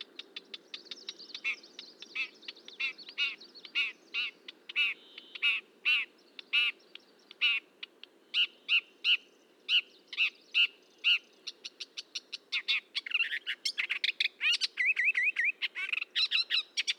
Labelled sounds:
Thick-billed Warbler (Arundinax aedon)
- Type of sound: song